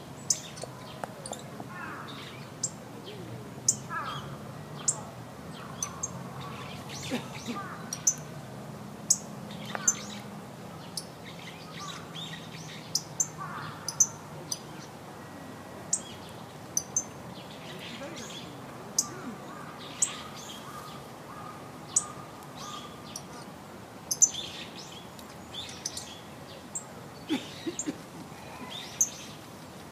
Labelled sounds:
Hawfinch (Coccothraustes coccothraustes)
- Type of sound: call